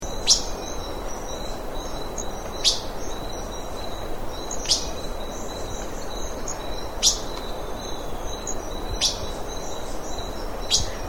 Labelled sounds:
Indigotykknebb (Cyanocompsa cyanoides)
- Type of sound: call
- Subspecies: rothschildii
- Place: Old rd Cochabamba - V. Tunari, Camp 5; Carrasco NP, Cochabamba, Bolivia
- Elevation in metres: 700
- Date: 1996-09-06 10:00
- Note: Certainty: 99%. A female